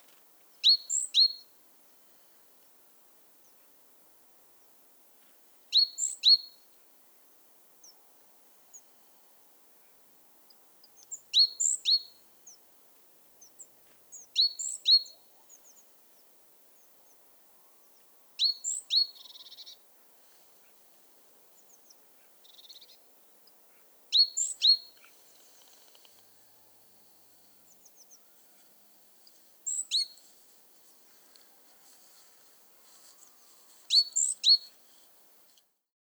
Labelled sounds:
Great Tit (Parus major)
- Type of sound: song